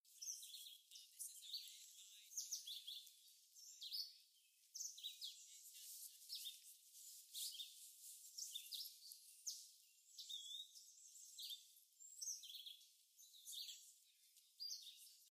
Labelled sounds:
Red-eyed Vireo (Vireo olivaceus)
- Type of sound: song
- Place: John Heinz NWR, United States
- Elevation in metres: 0
- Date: 2015-05-31 08:00